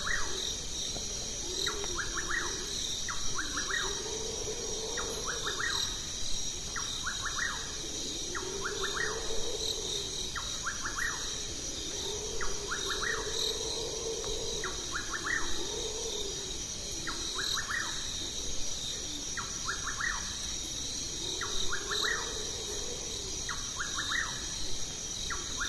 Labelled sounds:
Rufous Nightjar (Antrostomus rufus)
- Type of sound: song